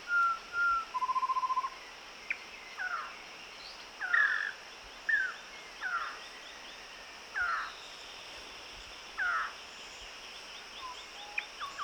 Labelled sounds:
Lance-tailed Manakin (Chiroxiphia lanceolata)
- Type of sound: song